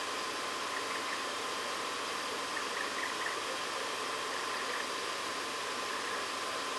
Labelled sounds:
Common Moorhen (Gallinula chloropus)
- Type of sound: nocturnal flight call
- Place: Casa Vilanova i la Geltrú, Catalunya, Spain
- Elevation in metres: 20
- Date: 2021-05-04 02:19
- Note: Recorded in the Catalan coast doing NocMig